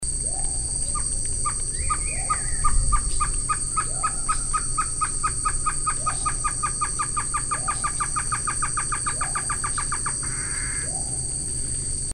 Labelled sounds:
Great Antshrike (Taraba major)
- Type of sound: song
- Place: São Gabriel da Cachoeira, Amazonas, Brazil
- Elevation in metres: 70
- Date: 2004-08-06 17:23
- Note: cleared area with some remnants of forest - one natural song